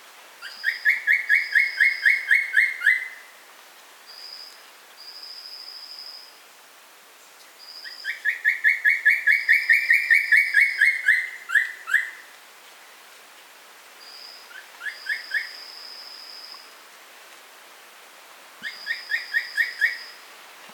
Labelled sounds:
Buff-throated Woodcreeper (Xiphorhynchus guttatus)
- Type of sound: song